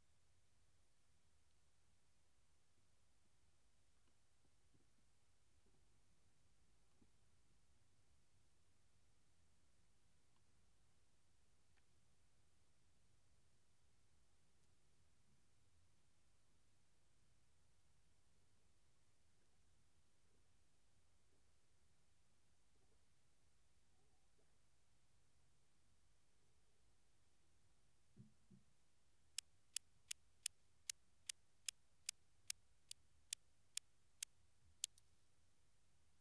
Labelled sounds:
Large Marsh Grasshopper (Stethophyma grossum)